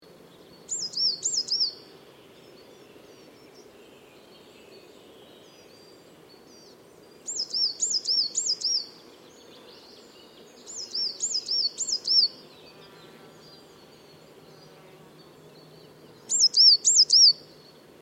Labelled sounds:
Coal Tit (Periparus ater)
- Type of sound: song
- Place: Paprsek, Rychleby Mts., Northern Moravia, Czech Republic
- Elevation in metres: 1000
- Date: 2009-07-06 6:34